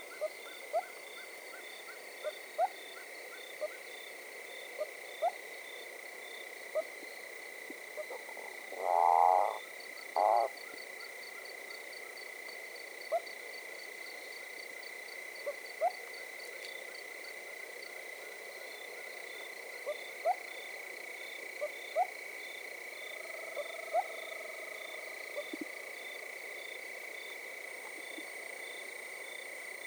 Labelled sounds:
Pauraque (Nyctidromus albicollis)
- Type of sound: call